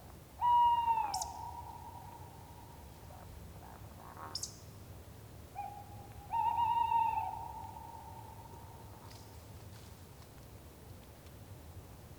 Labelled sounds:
Tawny Owl (Strix aluco)